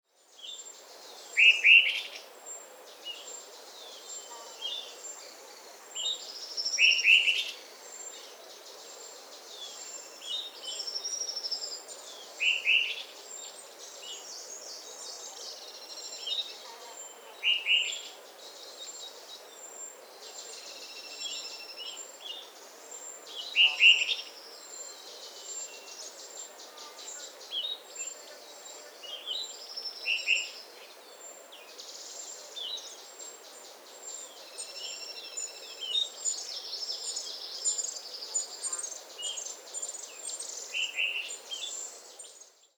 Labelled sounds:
Streak-breasted Scimitar Babbler (Pomatorhinus ruficollis)
- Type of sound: call
- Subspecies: similis
- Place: Wu Wei Temple, Dali, Yunnan, China
- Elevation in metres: 2300
- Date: 2021-07-18 11:30